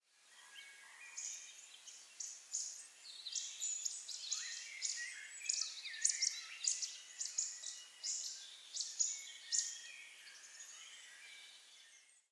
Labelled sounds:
Eurasian Woodcock (Scolopax rusticola)
- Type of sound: flight call
- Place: Gmina Urszulin (near Wólka Wytycka), Włodawa County, Lublin Voivodeship, Poland
- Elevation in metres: 170
- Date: 2024-03-22 05:00
- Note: probably 2 birds chasing